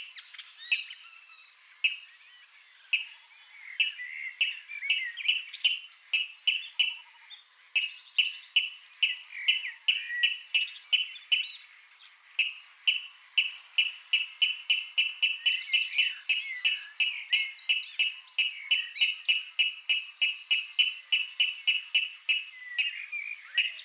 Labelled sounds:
Water Rail (Rallus aquaticus)
- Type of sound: call